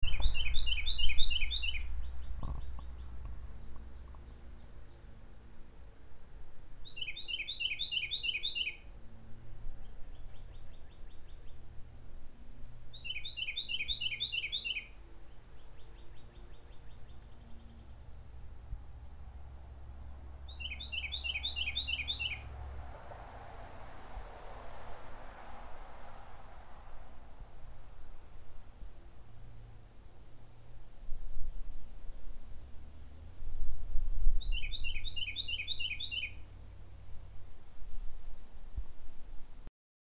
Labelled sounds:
Carolina Wren (Thryothorus ludovicianus)
- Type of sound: song
- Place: Ponce Inlet, Volusia County, Florida, United States
- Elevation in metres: 0
- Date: 2018-04-24 08:30
- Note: Recorded on a Tascam DR-05 using a Polsen SCL-1075 microphone, amplified slightly on GarageBand. Individual COYE producing song from mid-story in evergreen shrub. Cloudy, light wind, high 60s/low 70s. Urban, sandy scrub/shrub environment (cars can be heard in background)